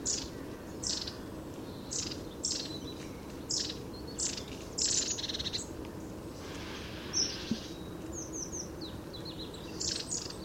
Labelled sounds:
Long-tailed Tit (Aegithalos caudatus)